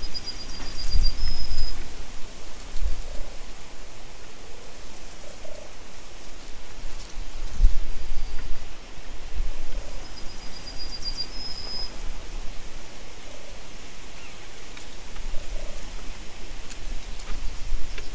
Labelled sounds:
Yellowhammer (Emberiza citrinella)
- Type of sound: song